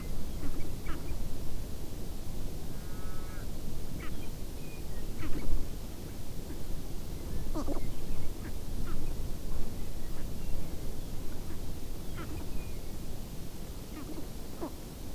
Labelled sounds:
Sharp-tailed Grouse (Tympanuchus phasianellus)